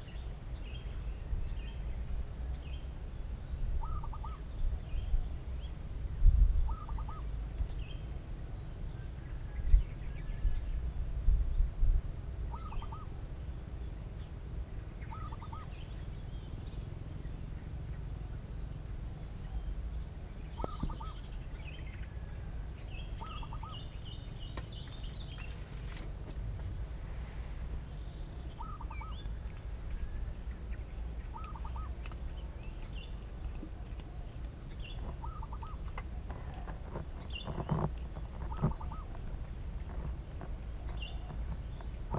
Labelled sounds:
Zebra Dove (Geopelia striata)
- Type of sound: song